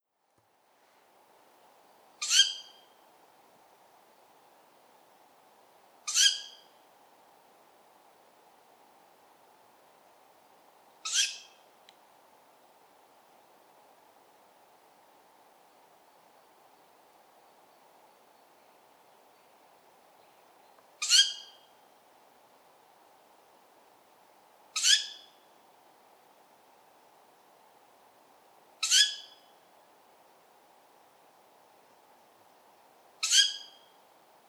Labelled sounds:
Ural Owl (Strix uralensis)
- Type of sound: begging call
- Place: Koitjärve, Kuusalu Parish, Harju maakond, Estonia
- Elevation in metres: 80
- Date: 2021-06-28 02:30